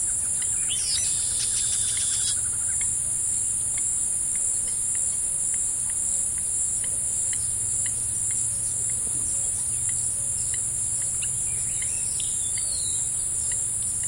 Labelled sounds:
Yellow-hooded Blackbird (Chrysomus icterocephalus)